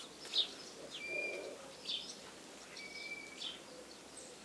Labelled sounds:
European Golden Plover (Pluvialis apricaria)
- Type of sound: call, flight call
- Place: Knott End-on-Sea, Fylde, Lancashire, England, United Kingdom
- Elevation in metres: 0
- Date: 2018-06-24 06:59